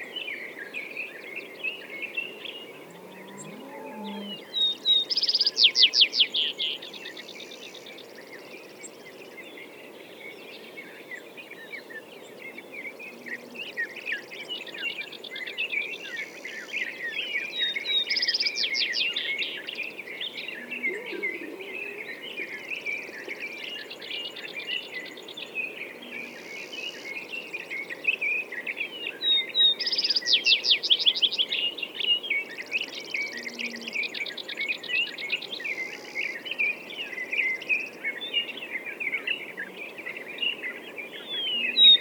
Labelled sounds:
Vesper Sparrow (Pooecetes gramineus)
- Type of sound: song